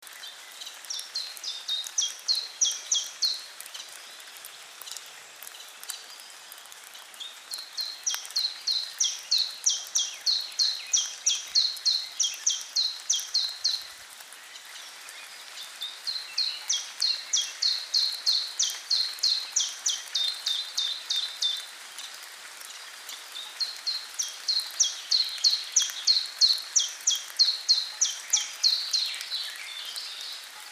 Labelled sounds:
Common Chiffchaff (Phylloscopus collybita)
- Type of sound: song
- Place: Stolec, West Pomerania, Poland
- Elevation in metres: 10
- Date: 2014-05-11 14:00